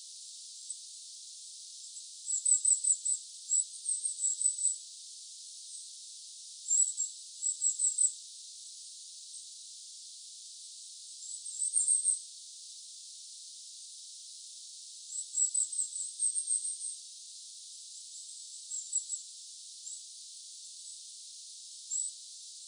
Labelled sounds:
Goldcrest (Regulus regulus)
- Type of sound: call